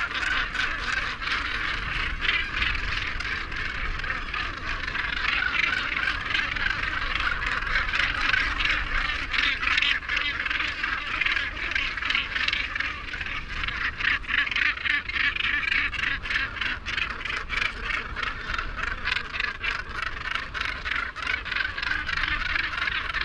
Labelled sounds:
Northern Gannet (Morus bassanus)